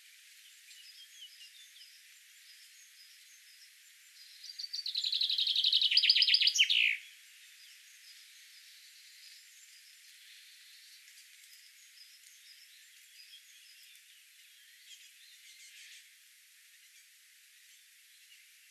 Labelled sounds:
Common Chaffinch (Fringilla coelebs)
- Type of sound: song